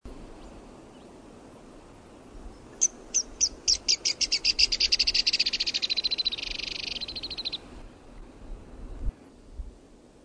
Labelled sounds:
Rusty-vented Canastero (Asthenes dorbignyi)
- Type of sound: call, song
- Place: 10 km west of El infiernillo, Tafí del Valle, Tafí del Valle, Tucumán, Argentina
- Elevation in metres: 3000
- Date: 1983-12-22 12:30